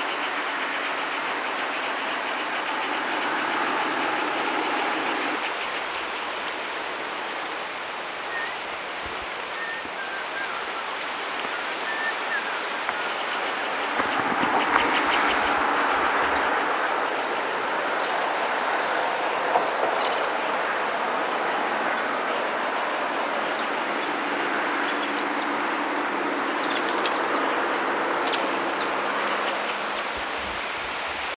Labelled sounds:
Rufous Sibia (Heterophasia capistrata)